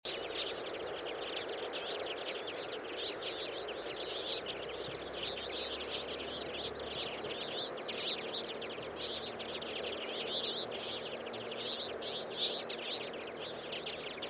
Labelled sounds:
Twite (Linaria flavirostris)
- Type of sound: call, flight call
- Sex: female, male
- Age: adult, juvenile
- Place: Caolas Diùranais, Cataibh, Na Gàidhealtachd, Scotland, United Kingdom
- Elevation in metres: 0
- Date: 2020-10-02 09:20
- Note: Large flock of ca200 Twite feeding on machair grassland